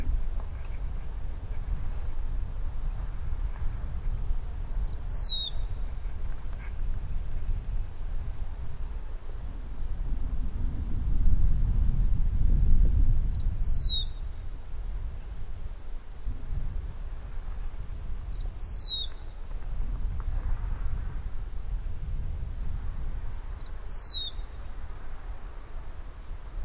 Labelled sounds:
Streaked Scrub Warbler (Scotocerca inquieta)
- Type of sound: song
- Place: Ras al Khaimah, United Arab Emirates
- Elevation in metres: 550
- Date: 2017-02-04 09:30